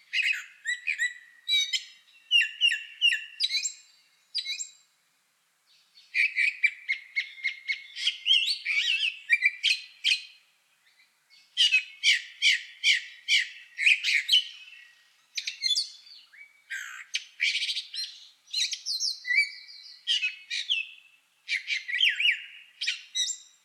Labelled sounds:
Chinese Blackbird (Turdus mandarinus)